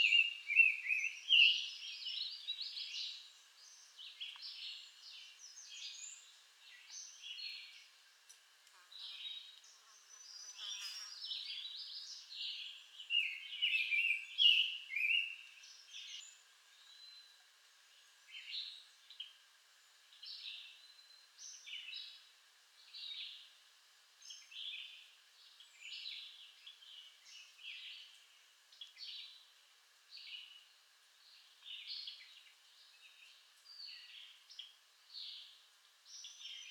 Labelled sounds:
Summer Tanager (Piranga rubra)
- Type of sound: song